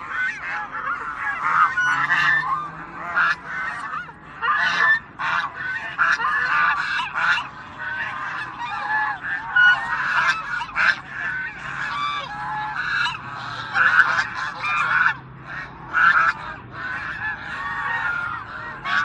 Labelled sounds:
Swan Goose (Anser cygnoides)